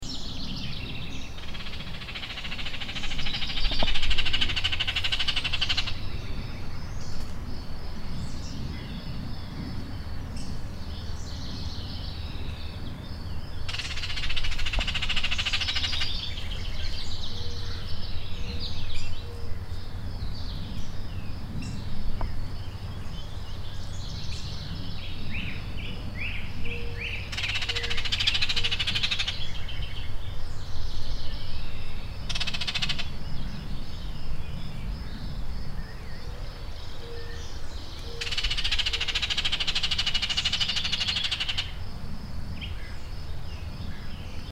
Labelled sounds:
Baltimore Oriole (Icterus galbula)
- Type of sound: call
- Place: Tamarack Ranch SWA, E Sector, Logan County, Colorado, United States
- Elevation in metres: 1100
- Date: 2016-06-01 08:25
- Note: Repeated angry scold chatter from bird along E sector road near gallery forest. Same recording session as XC367800